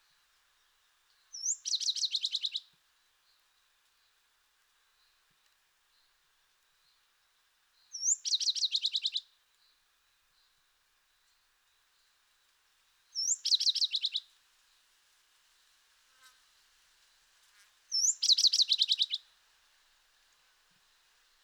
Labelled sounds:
Oaxaca Sparrow (Aimophila notosticta)
- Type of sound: song